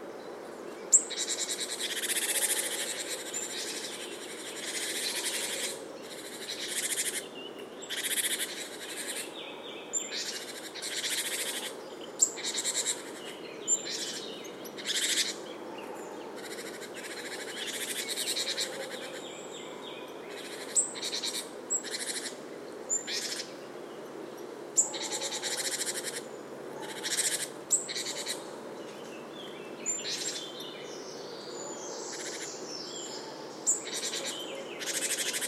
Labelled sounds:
Great Tit (Parus major)